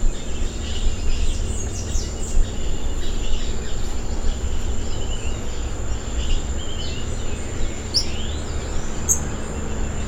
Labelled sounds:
Scaly-breasted Hummingbird (Phaeochroa cuvierii)
- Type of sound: song